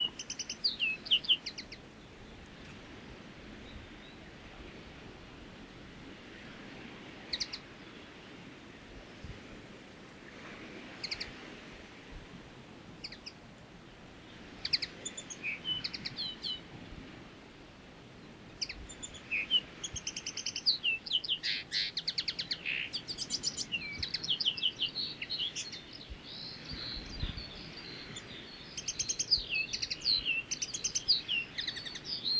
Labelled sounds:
Common Linnet (Linaria cannabina)
- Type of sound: song
- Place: Gedser, Sewage plant and pump station on Søndre Boulvard, Denmark
- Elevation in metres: 0
- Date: 2008-05-30 04:54
- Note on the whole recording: Towards middle of recording a skylark joins in the background and at end the linnet takes off